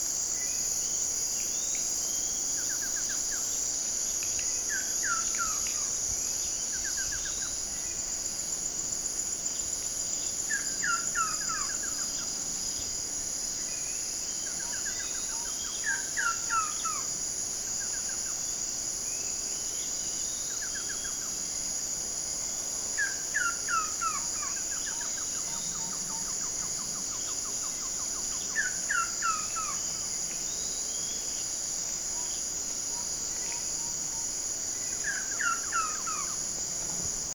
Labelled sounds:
Cinnamon-rumped Trogon (Harpactes orrhophaeus)
- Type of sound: call
- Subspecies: orrhophaeus
- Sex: male
- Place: Pahang; Deerland, Malaysia
- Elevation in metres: 35
- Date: 2009-11-14 10:30
- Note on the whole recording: Same bird as on XC68454,XC96129. This male is giving the four note call in the foreground that starts half way through. I suspect the other quiet 4-5 note series, which starts at the beginning of the cut, may be a female: one was seen with the male